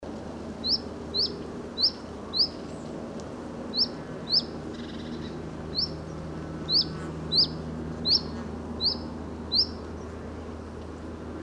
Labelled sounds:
Common Chiffchaff (Phylloscopus collybita)
- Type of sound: call
- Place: Riera de Pierola, L'Anoia, Catalunya, Spain
- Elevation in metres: 320
- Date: 2017-11-17 13:30